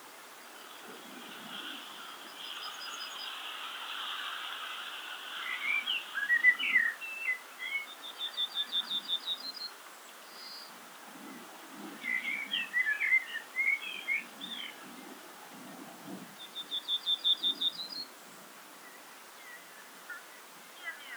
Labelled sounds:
Common Blackbird (Turdus merula)
- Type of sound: song